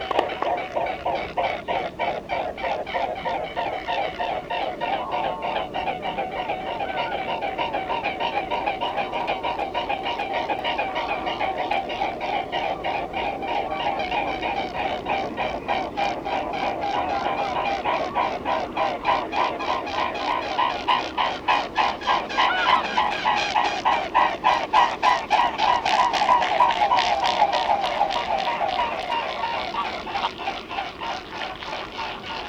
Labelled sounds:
Mute Swan (Cygnus olor)
- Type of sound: flight call